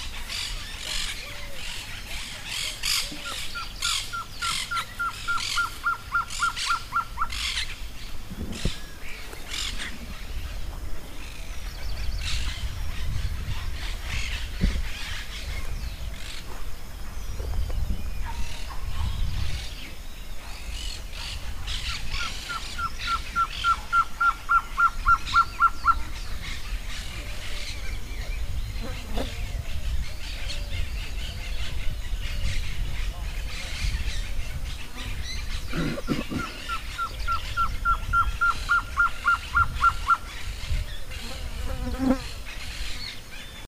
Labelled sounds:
Surucua Trogon (Trogon surrucura)
- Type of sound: song